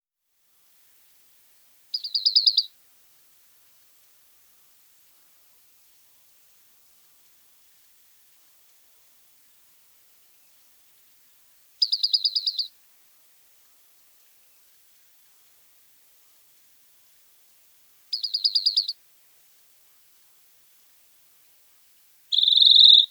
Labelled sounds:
Rock Wren (Salpinctes obsoletus)
- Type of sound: song
- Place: Otay Mountain, near Dulzura, San Diego County, California, United States
- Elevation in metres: 1000
- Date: 2023-05-08 09:09